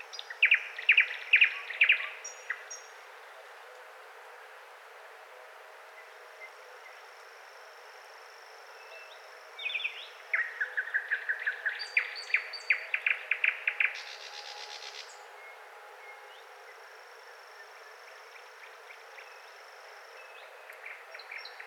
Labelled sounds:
Thrush Nightingale (Luscinia luscinia)
- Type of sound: song